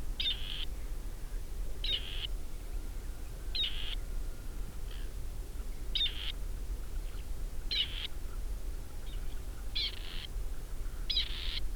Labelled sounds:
Grey Partridge (Perdix perdix)
- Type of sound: call